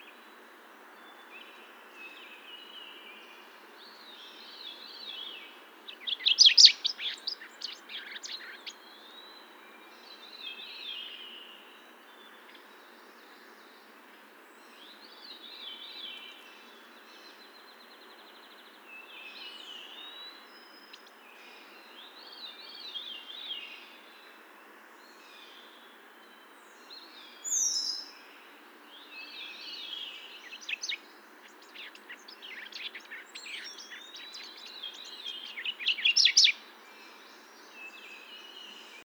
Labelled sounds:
Mourning Warbler (Geothlypis philadelphia)